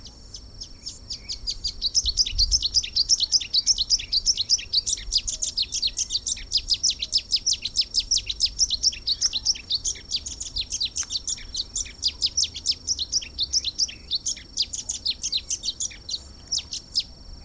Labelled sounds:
Long-tailed Reed Finch (Donacospiza albifrons)
- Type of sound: song
- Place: Botucatu, São Paulo, Brazil
- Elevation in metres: 850
- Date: 2019-04-14 17:30